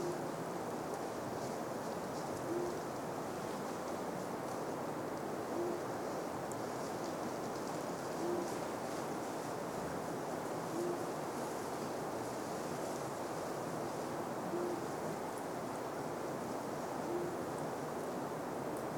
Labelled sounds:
Long-eared Owl (Asio otus)
- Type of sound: song